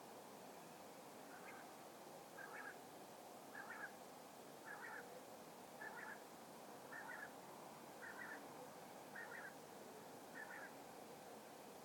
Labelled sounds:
Common Quail (Coturnix coturnix)
- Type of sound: nocturnal flight call
- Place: Coulaines, Sarthe, Pays de la Loire, France
- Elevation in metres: 50
- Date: 2020-05-21 01:30